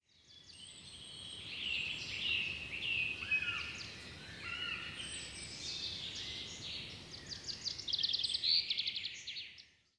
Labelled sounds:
Northern Goshawk (Accipiter gentilis)
- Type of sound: call, wailing call
- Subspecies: gentilis
- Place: Naturpark Stromberg-Heuchelberg, Baden-Württemberg, Germany
- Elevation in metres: 400
- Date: 2020-05-31 05:25